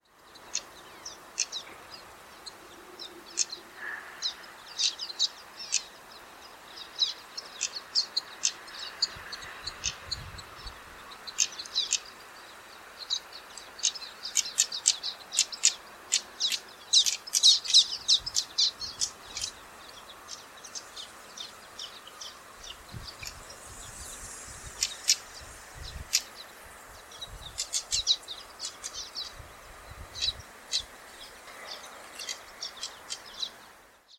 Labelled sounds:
European Stonechat (Saxicola rubicola)
- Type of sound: call
- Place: Estuário do Âncora, Caminha, Viana do Castelo, Portugal
- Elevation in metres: 0
- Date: 2023-07-23 20:11